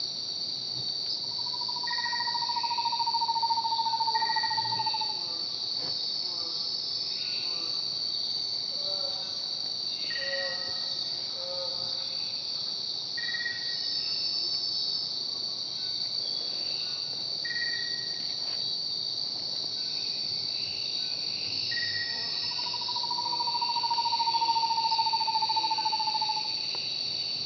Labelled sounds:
Foothill Screech Owl (Megascops roraimae)
- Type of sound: song
- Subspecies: roraimae
- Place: Reserve Naturelle Regionale Tresor, Roura, French Guiana
- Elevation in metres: 240
- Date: 2023-06-20 21:00